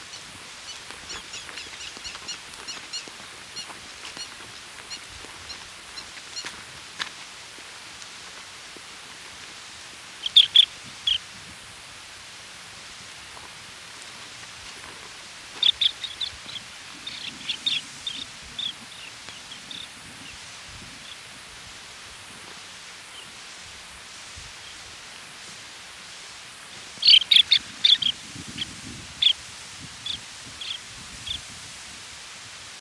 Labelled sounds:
Baird's Sandpiper (Calidris bairdii)